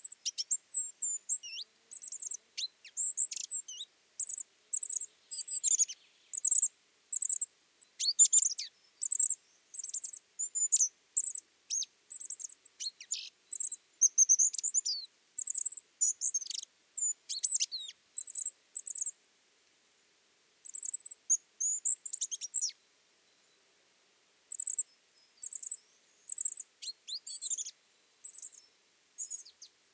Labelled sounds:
Goldcrest (Regulus regulus)